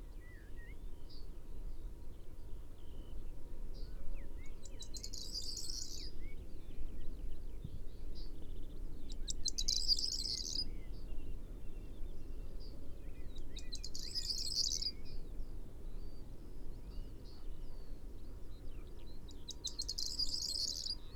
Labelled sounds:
Corn Bunting (Emberiza calandra)
- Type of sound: song